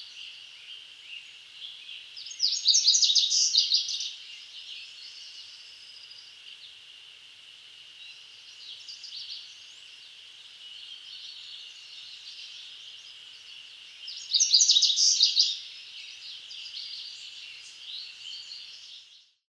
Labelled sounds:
Lazuli Bunting (Passerina amoena)
- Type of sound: song